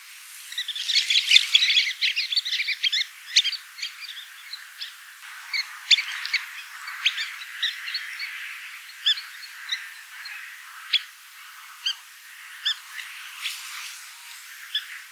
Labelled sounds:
Sanderling (Calidris alba)
- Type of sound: call
- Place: Hyères, Var, Provence-Alpes-Côte d'Azur, France
- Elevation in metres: 0
- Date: 2017-04-28 18:30